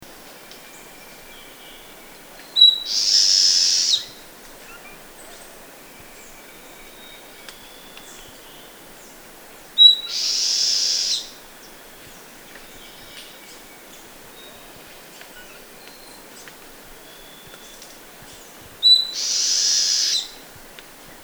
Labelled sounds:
Ochre-rumped Antbird (Drymophila ochropyga)
- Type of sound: canto
- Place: PE Intervales, Ribeirao Grande, São Paulo, Brazil
- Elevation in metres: 950
- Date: 2016-05-17 09:00